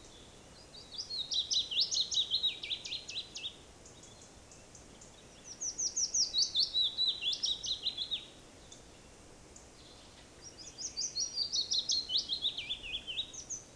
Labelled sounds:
Willow Warbler (Phylloscopus trochilus)
- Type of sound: song